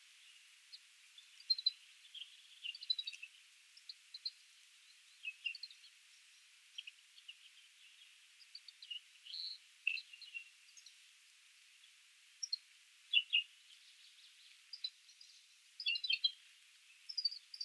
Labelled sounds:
Black-headed Greenfinch (Chloris ambigua)
- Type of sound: song